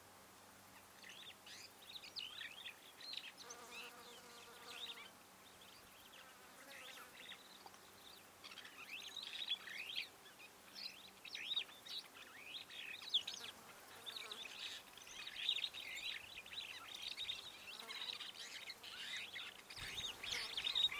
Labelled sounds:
Superb Starling (Lamprotornis superbus)
- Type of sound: song
- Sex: female, male
- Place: Maanzoni, Machakos, Kenya
- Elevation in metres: 1700
- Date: 2015-06-21 14:30